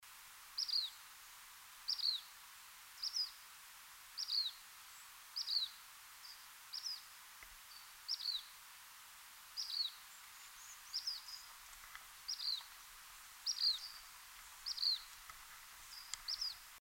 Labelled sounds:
Black Phoebe (Sayornis nigricans)
- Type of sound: song
- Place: Merced River, Mariposa County, California, United States
- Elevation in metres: 340
- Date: 2016-08-26 06:00